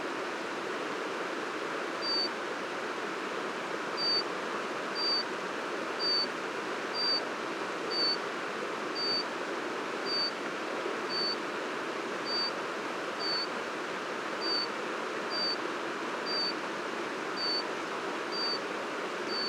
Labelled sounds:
Plumbeous Water Redstart (Phoenicurus fuliginosus)
- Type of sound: call